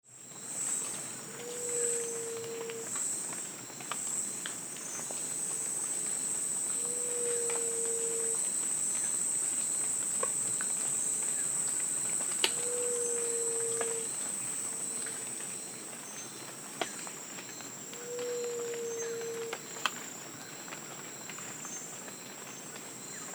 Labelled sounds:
Grey-chested Dove (Leptotila cassinii)
- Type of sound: song
- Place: El Valle-Utría National Park Trail, Colombia
- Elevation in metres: 30
- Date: 2017-01-29 07:04